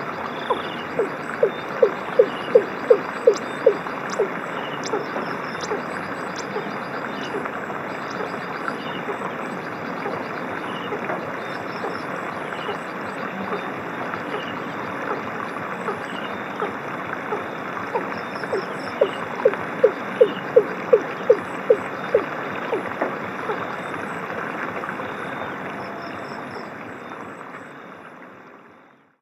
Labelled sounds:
Watercock (Gallicrex cinerea)
- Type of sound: song